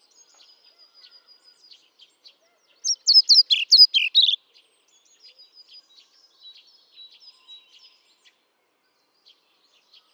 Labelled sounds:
European Pied Flycatcher (Ficedula hypoleuca)
- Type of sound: song